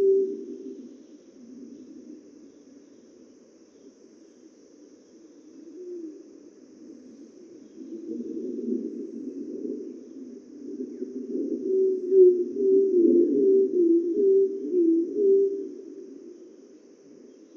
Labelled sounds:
Green-billed Coucal (Centropus chlororhynchos)
- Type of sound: song